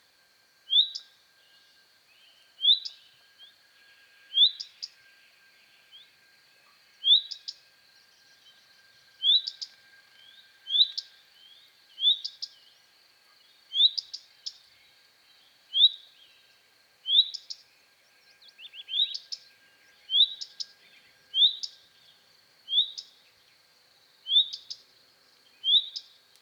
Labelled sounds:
Common Redstart (Phoenicurus phoenicurus)
- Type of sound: alarm call, call
- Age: adult
- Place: Chassey, Côte-d'Or, Bourgogne-Franche-Comté, France
- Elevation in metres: 320
- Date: 2023-06-04 21:00
- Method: in the hand